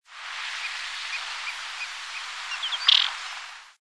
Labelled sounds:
Bearded Tachuri (Polystictus pectoralis)
- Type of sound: song
- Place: Perdices, Gualeguaychu, Entre Rios, Argentina
- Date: 2001-02-12